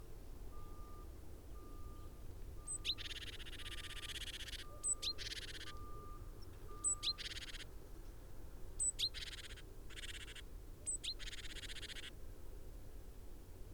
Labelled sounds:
Great Tit (Parus major)
- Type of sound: call
- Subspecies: newtoni
- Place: Ryedale District, North Yorkshire, England, United Kingdom
- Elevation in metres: 100
- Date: 2018-12-24 09:00